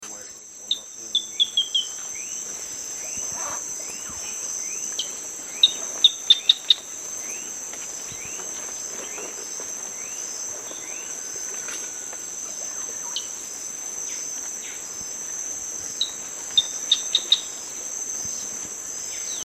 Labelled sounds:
Grey-breasted Crake (Laterallus exilis)
- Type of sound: song
- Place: River Island opposite Iquitos, Loreto, Peru
- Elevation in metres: 90
- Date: 2006-08-10 07:00
- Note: 99% certain, bird not seen. Cut some talking out, overgrown bananastand. Riverisland opposite of Iquitos (Padre?). Also Laterallus whirring heard. ID supported by Dan Lane